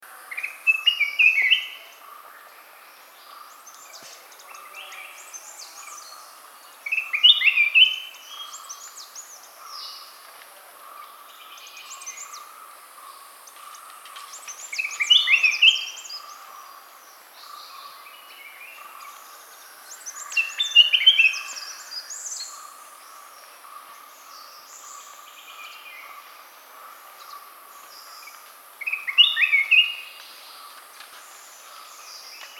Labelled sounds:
Flame-throated Bulbul (Rubigula gularis)
- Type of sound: song
- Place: Thattekad Bird Sanctuary--Urulanthanni, Idukki County, Kerala, India
- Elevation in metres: 60
- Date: 2016-02-01 10:34